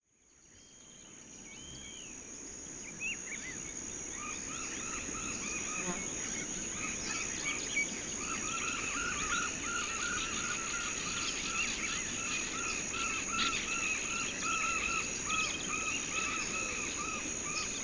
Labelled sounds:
Red-bellied Macaw (Orthopsittaca manilatus)
- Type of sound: flight call
- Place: Finca La Envidia, Vereda Puna Puna, Tame, Arauca, Colombia
- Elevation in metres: 305
- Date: 2015-04-03 06:20